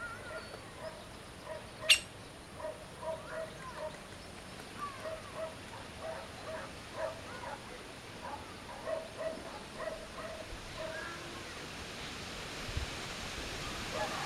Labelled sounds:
Great Spotted Woodpecker (Dendrocopos major)
- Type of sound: call